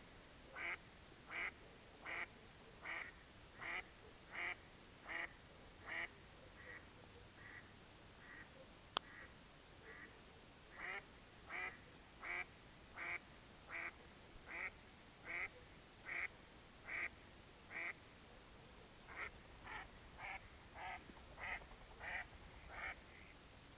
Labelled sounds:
Mallard (Anas platyrhynchos)